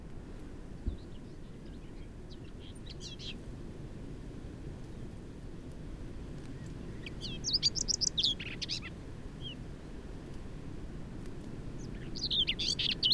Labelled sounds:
Common Whitethroat (Curruca communis)
- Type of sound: song
- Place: Ryedale District (near Weaverthorpe), North Yorkshire, England, United Kingdom
- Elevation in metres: 110
- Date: 2017-05-01 08:09
- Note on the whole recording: Whitethroat song ... call ... not filtered ... parabolic ... background noise ... two birds shadowing one another